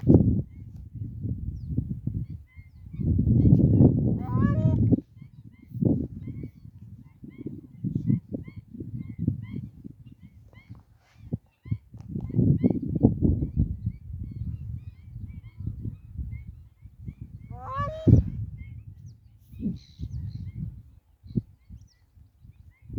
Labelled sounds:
Grey Crowned Crane (Balearica regulorum)
- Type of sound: call
- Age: adult
- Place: Mto wa Mbu, Monduli, Arusha Region, Tanzania
- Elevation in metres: 1000
- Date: 2021-02-27 14:00